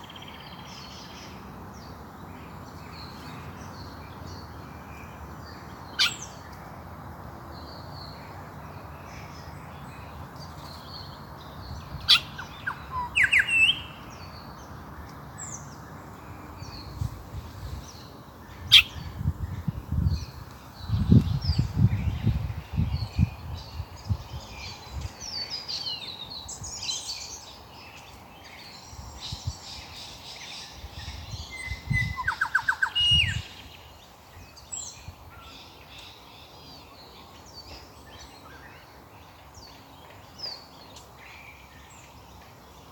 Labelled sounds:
Grey Shrikethrush (Colluricincla harmonica)